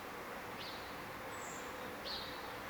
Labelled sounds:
Redwing (Turdus iliacus)
- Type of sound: flight call
- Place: Valencia city, Comunidad Valenciana, Spain
- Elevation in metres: 10
- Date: 2020-03-26 07:02
- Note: Recorded within the city. Unedited